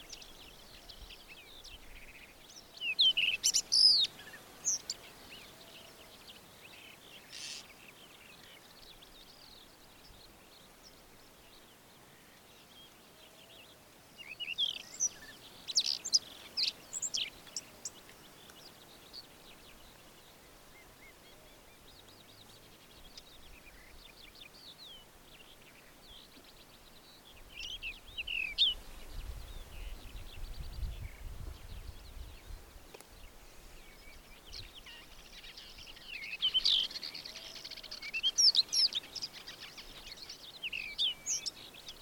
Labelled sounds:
Rufous-tailed Scrub Robin (Cercotrichas galactotes)
- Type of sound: song